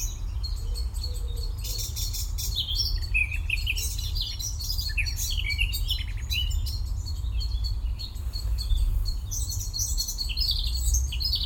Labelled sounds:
Eurasian Blackcap (Sylvia atricapilla)
- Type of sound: song